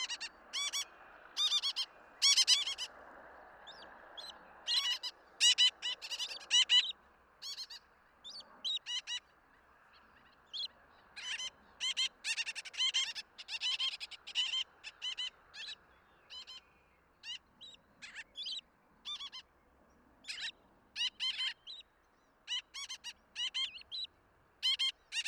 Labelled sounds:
Gull-billed Tern (Gelochelidon nilotica)
- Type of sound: flight call